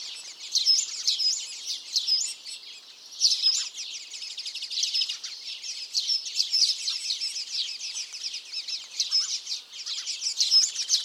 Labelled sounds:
Spanish Sparrow (Passer hispaniolensis)